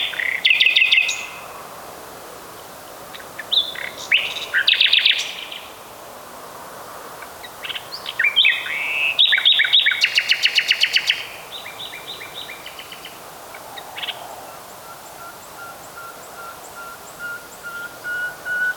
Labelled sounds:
Common Nightingale (Luscinia megarhynchos)
- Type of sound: song
- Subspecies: megarhynchos
- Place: Great Britain (near Martlesham), Suffolk, England, United Kingdom
- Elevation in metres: 30
- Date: 2020-04-11 23:45